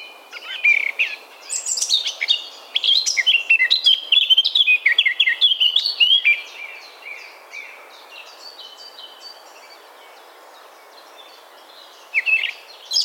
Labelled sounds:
Eurasian Blackcap (Sylvia atricapilla)
- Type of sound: song